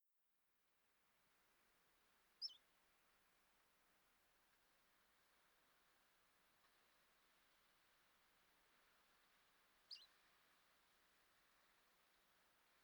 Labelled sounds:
Common Chiffchaff (Phylloscopus collybita)
- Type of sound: call
- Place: Kalana, Hiiumaa vald, Hiiu maakond, Estonia
- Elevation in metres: 0
- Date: 2019-04-30 08:00